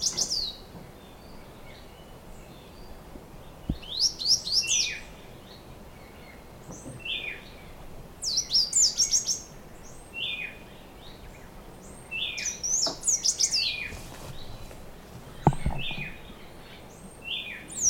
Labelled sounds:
Dusky-headed Brushfinch (Atlapetes fuscoolivaceus)
- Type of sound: song